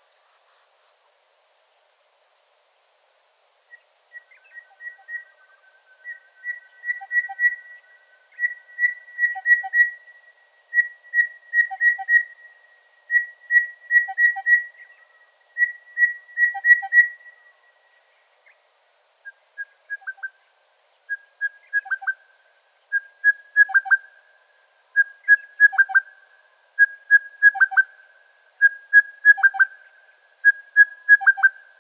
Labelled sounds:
Crested Bellbird (Oreoica gutturalis)
- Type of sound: song